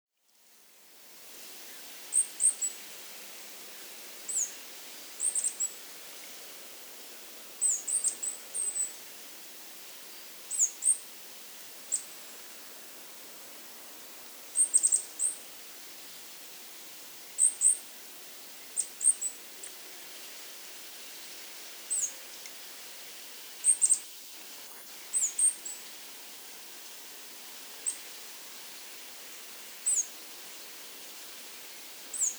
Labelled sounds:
Coal Tit (Periparus ater)
- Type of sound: call, song
- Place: Brumunddal, Langodden, Furnesfjorden, Norway
- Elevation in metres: 120
- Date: 2019-02-11 14:02